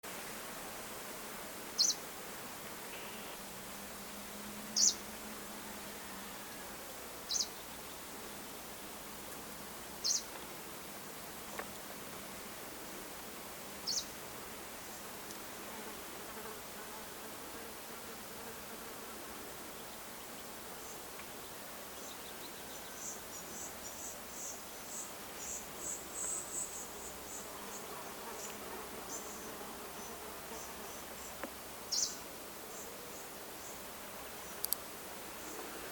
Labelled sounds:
Greenish Warbler (Phylloscopus trochiloides)
- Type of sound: call
- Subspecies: viridanus
- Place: Toysi, Batyrevskiy rayon, Chuvash Republic, Russian Federation
- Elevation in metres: 90
- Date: 2014-07-25 09:00